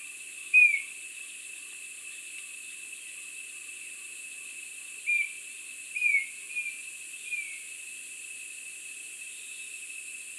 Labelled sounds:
Chestnut-backed Antbird (Poliocrania exsul)